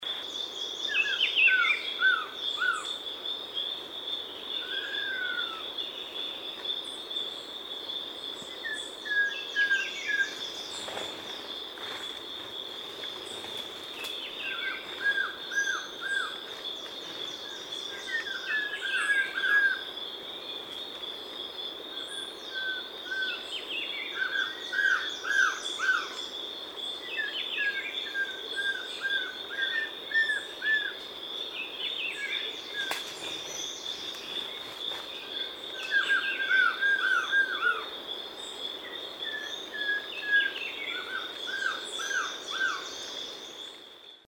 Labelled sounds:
Collared Trogon (Trogon collaris)
- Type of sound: song
- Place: SFF Otun-Quimbaya, Pereira, Risaralda, C Andes, Colombia
- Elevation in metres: 1875
- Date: 2012-04-26 11:09
- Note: Sendero los Bejucos. Montane forest. Group of about 4 birds (two seen)